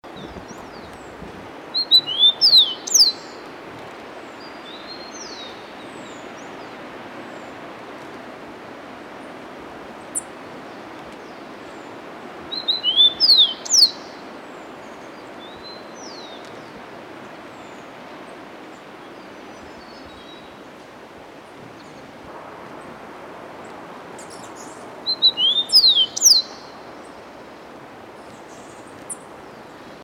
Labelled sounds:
Rufous-collared Sparrow (Zonotrichia capensis)
- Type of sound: song
- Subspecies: costaricensis
- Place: Cerro de la Muerte summit, San José, Costa Rica
- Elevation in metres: 3000
- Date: 2019-07-23 13:00